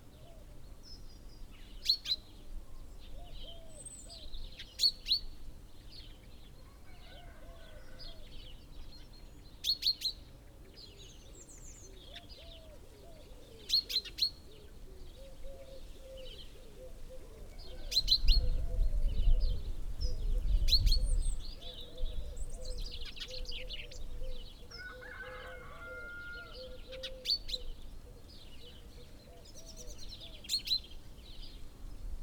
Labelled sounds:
Common Chaffinch (Fringilla coelebs)